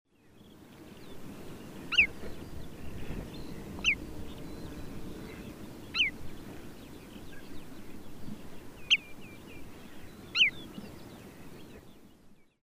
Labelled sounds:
Marsh Sandpiper (Tringa stagnatilis)
- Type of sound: call
- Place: Narew River Valley (near Wizna), Podlaskie Voivodeship, Poland
- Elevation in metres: 100
- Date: 2016-04-14 16:00
- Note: Habitat: flooded river valley